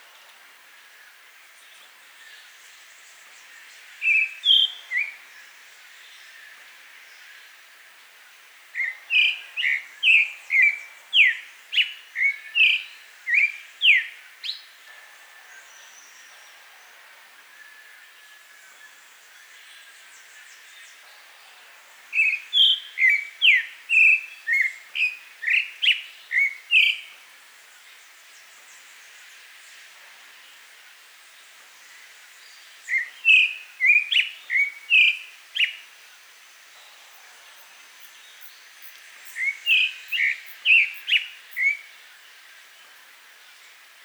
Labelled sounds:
Creamy-bellied Thrush (Turdus amaurochalinus)
- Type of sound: song